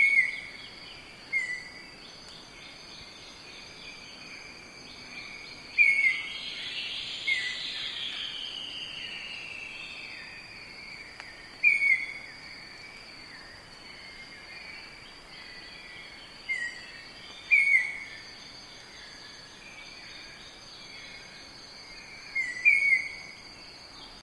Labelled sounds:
Spotted Wood Kingfisher (Actenoides lindsayi)
- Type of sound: song